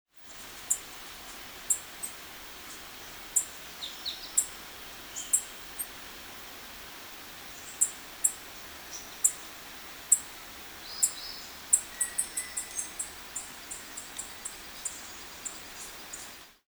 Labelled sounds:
Golden-naped Tanager (Chalcothraupis ruficervix)
- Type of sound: call
- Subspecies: leucotis
- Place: Tandayapa Valley, Pichincha, Ecuador
- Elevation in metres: 1800
- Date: 2012-01-14 9:40